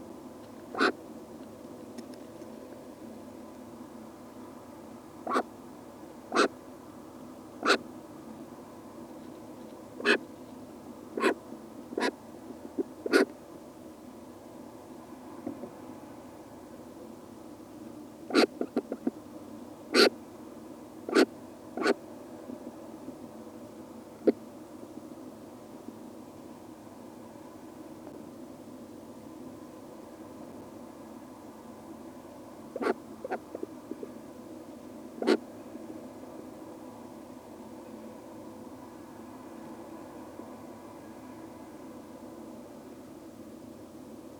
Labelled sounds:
Snow Petrel (Pagodroma nivea)
- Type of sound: call